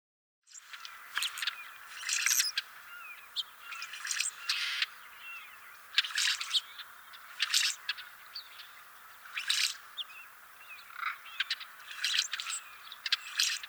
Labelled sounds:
Brewer's Blackbird (Euphagus cyanocephalus)
- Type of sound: call, song
- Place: San Diego, San Diego County, California, United States
- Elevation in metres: 10
- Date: 2012-11-22 08:59